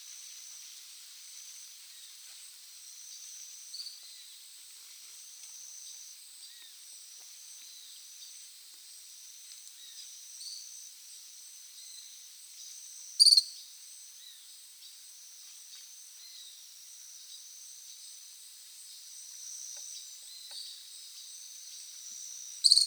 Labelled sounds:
Short-tailed Pygmy Tyrant (Myiornis ecaudatus)